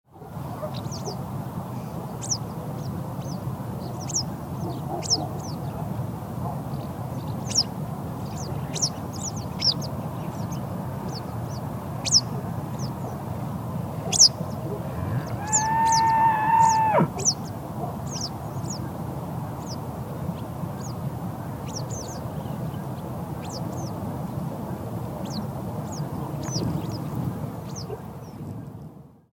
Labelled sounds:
Western Yellow Wagtail (Motacilla flava)
- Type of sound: call, flight call
- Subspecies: flava
- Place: Gmina Baranów (near Baranów), powiat grodziski, Mazowieckie, Poland
- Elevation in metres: 90
- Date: 2021-08-22 08:00